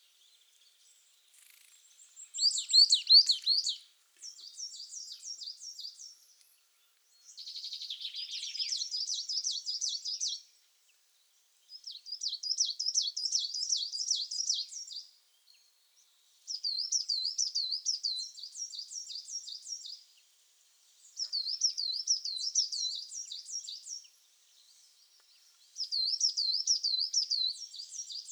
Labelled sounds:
Coal Tit (Periparus ater)
- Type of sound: song